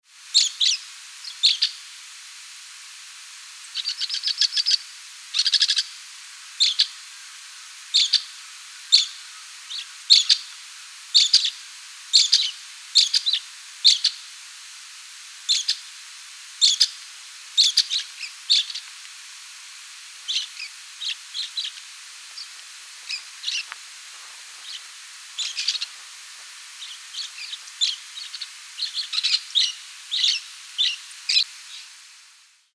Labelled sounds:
Mountain Parakeet (Psilopsiagon aurifrons)
- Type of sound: song
- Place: Argentina La Quiaca, Jujuy, Argentina
- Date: 2002-04-01